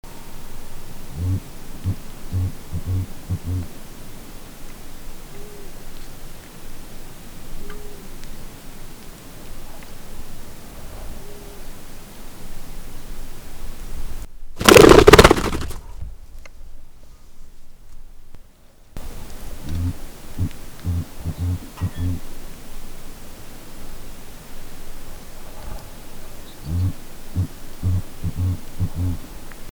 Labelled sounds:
Dusky Grouse (Dendragapus obscurus)
- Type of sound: call, song
- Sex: male
- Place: Black Canyon of the Gunnison NP--South Rim, Montrose County, Colorado, United States
- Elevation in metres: 2400
- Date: 2015-04-21 18:52
- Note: The VERY quiet calls (recorded at c.5m distance) have been boosted considerably (otherwise very hard to discern)